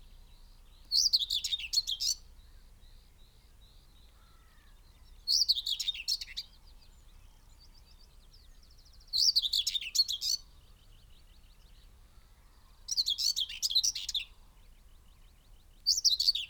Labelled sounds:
Common Whitethroat (Curruca communis)
- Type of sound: song